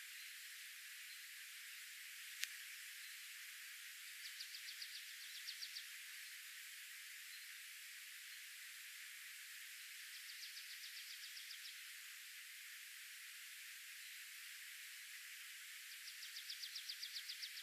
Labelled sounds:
Marsh Tit (Poecile palustris)